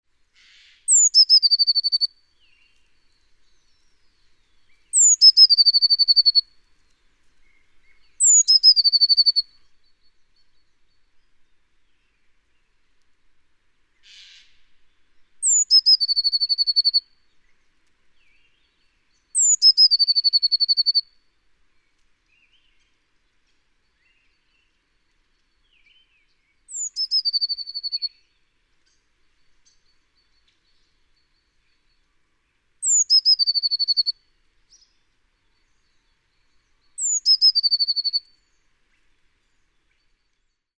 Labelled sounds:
Eurasian Blue Tit (Cyanistes caeruleus)
- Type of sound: song
- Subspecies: caeruleus
- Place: Gmina Czosnów (near Adamówek), nowodworski, mazowieckie, Poland
- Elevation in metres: 70
- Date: 2018-03-09 10:00